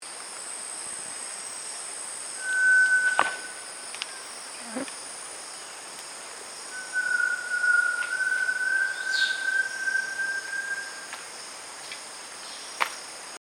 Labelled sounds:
Variegated Tinamou (Crypturellus variegatus)
- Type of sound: song
- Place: Cristalino Jungle Lodge, Alta Floresta, Mato Grosso, Brazil
- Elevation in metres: 260
- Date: 2018-08-11 17:30
- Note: Approx. 200ft away in terra firme